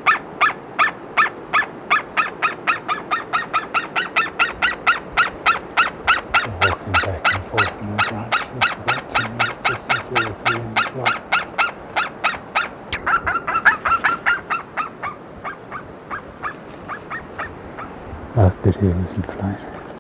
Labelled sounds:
Bearded Guan (Penelope barbata)